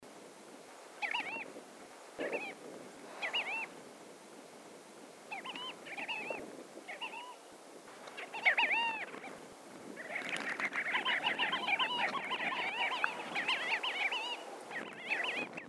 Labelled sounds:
Namaqua Sandgrouse (Pterocles namaqua)
- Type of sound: call, flight call
- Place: Tankwa River, Tankwa Karoo NP, Breede River DC, Cape Winelands, Western Cape, South Africa
- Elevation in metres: 380
- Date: 2019-10-23 08:37